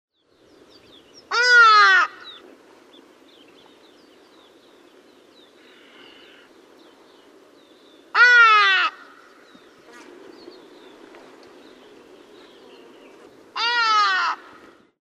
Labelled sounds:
Hadada Ibis (Bostrychia hagedash)
- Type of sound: call
- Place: Memel area, Free State, South Africa
- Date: 2014-10-25 15:00